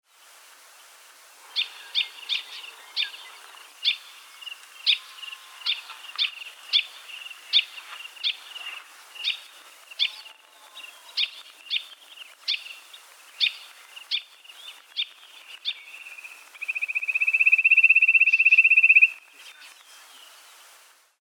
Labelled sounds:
Trilling Cisticola (Cisticola woosnami)
- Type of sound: call, song
- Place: Lake Mburo National Park, Kiruhura, Western Region, Uganda
- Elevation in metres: 1300
- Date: 2015-02-22 15:52